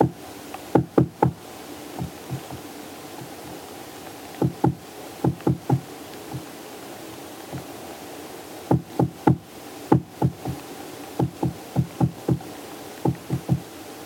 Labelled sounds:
Black Woodpecker (Dryocopus martius)
- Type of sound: drumming